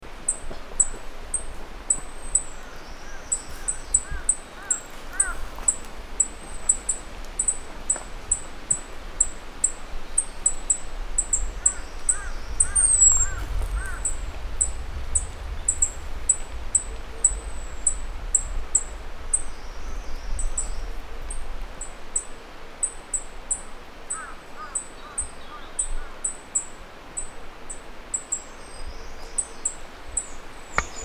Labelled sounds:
Slaty Bunting (Emberiza siemsseni)
- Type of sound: call
- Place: location in Changqing nature reserve, Shaanxi, China
- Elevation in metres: 1900
- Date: 2012-06-23 12:00